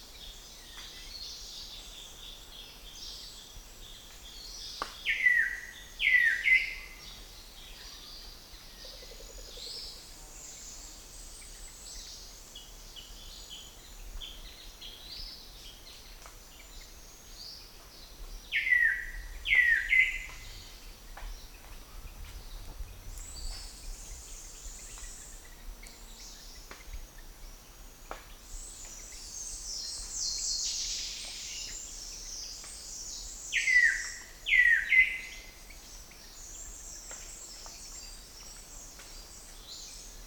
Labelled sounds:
African Emerald Cuckoo (Chrysococcyx cupreus)
- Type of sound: song